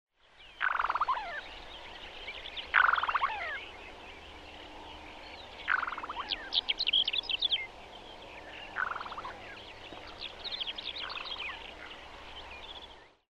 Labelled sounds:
Black-bellied Sandgrouse (Pterocles orientalis)
- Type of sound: call
- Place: Taukum desert, Kazakhstan
- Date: 2023-05-25 06:00